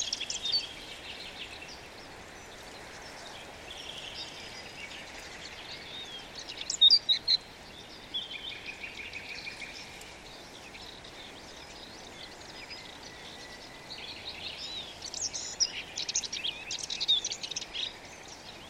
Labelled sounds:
Eastern Subalpine Warbler (Curruca cantillans)
- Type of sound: song